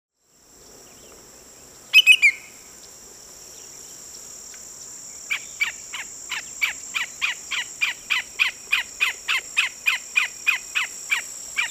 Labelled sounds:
Greater Yellowlegs (Tringa melanoleuca)
- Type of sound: call, flight call
- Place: River Lakes Conservation Area near Viera, Brevard Co, Florida, United States
- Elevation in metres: 0
- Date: 2018-02-21 09:12
- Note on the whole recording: two